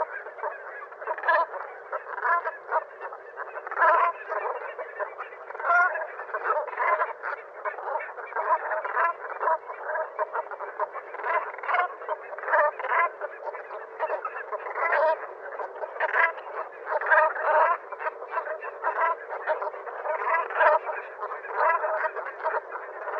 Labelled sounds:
Brant Goose (Branta bernicla)
- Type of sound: call